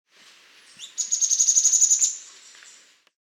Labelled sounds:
Plain Xenops (Xenops minutus)
- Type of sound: song
- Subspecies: ridgwayi
- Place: Cerro Azul area, Panama
- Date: 2015-02-23 9:00